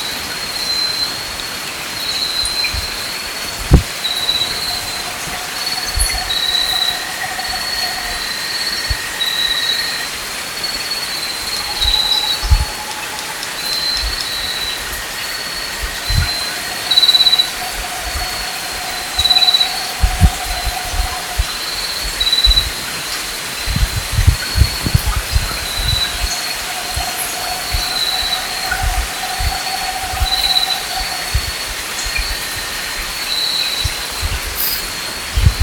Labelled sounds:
Middle American Screech Owl (Megascops guatemalae)
- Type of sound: song